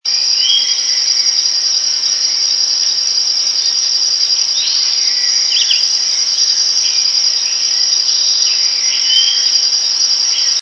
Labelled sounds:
Fuscous Flycatcher (Cnemotriccus fuscatus)
- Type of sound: whistle
- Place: Engenho Jussará, Gravatá, Pernambuco, Brazil
- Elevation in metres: 700
- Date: 2005-04-24 06:00